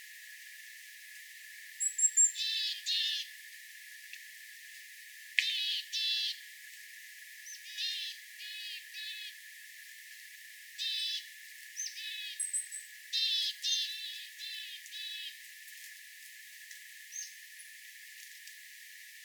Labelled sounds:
Willow Tit (Poecile montanus)
- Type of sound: call